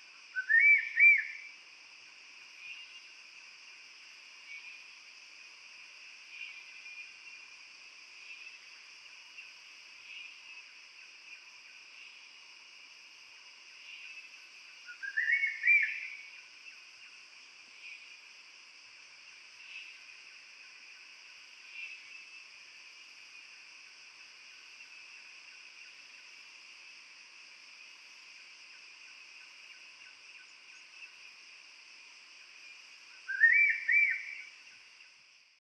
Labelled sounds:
Crested Serpent Eagle (Spilornis cheela)
- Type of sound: call